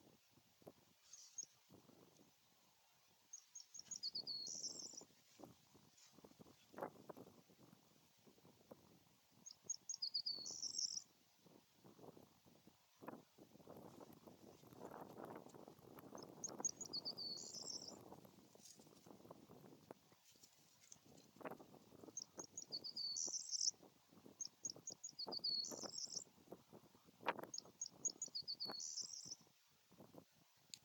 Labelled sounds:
Corn Bunting (Emberiza calandra)
- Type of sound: song
- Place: Leszno, Leszno, wielkopolskie, Poland
- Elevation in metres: 110
- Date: 2019-04-01 18:30
- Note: Sunset; clear and bit windy weather. Bird singing from a perch on a shrub. High pass filter 12 db 2500 Hz